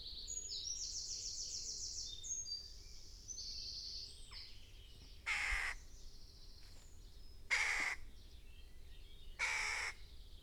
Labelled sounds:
Western Jackdaw (Coloeus monedula)
- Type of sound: call